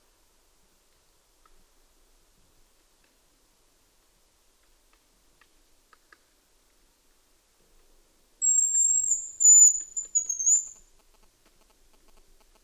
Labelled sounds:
Hazel Grouse (Tetrastes bonasia)
- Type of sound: song